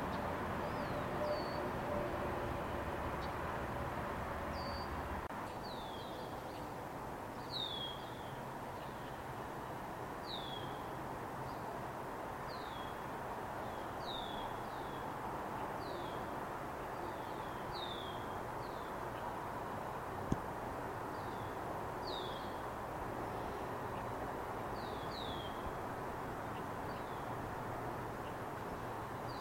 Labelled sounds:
Red-winged Blackbird (Agelaius phoeniceus)